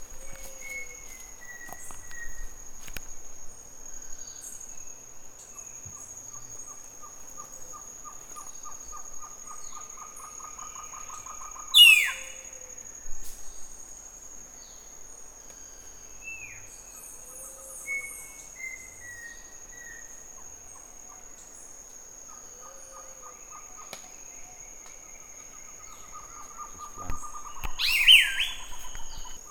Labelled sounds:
Rufous Piha (Lipaugus unirufus)
- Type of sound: call
- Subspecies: unirufus
- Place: Bosque del Rio Tigre Lodge, Osa Peninsula, Costa Rica
- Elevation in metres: 80
- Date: 2020-03-05 06:30